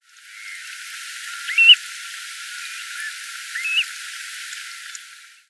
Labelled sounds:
Common Ringed Plover (Charadrius hiaticula)
- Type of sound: call
- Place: Helmsand, Elpersbuettel, Dithmarschen, Germany
- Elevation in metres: 0
- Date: 2012-09-12 16:55
- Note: Sound trapped at the shore of the wadden sea